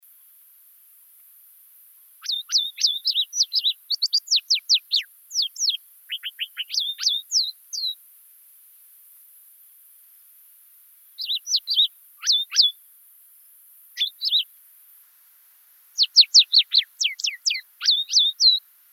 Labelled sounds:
African Pied Wagtail (Motacilla aguimp)
- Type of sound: imitation, song
- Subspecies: vidua
- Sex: male
- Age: adult
- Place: UMlalazi Local Municipality (near Mtunzini), (South) Uthungulu DC, KwaZulu-Natal, South Africa
- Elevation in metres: 90
- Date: 2007-02-17 14:30
- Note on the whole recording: Includes mimicry of Dark-capped Bulbul contact call, Yellow-fronted canary song and possibly Cape Sparrow contact call